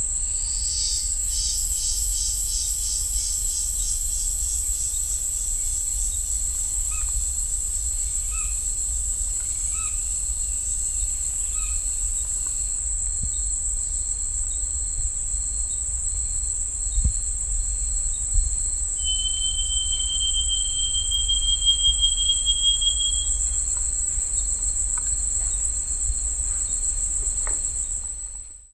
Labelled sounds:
Wing-banded Wren (Microcerculus bambla)
- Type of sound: song